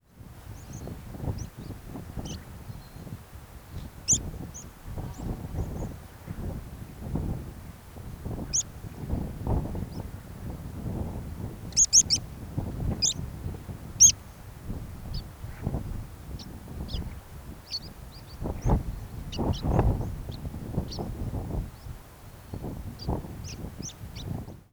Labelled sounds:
Water Pipit (Anthus spinoletta)
- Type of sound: call
- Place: Schlappinerjoch, Gargellen, Bez. Bludenz, Vorarlberg, Austria
- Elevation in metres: 2200
- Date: 2021-10-02 09:25